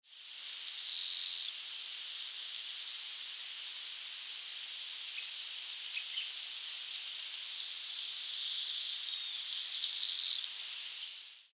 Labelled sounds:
Plain Inezia (Inezia inornata)
- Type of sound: song
- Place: PN Rio Pilcomayo-Estero Poi, Formosa, Argentina
- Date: 2004-09-23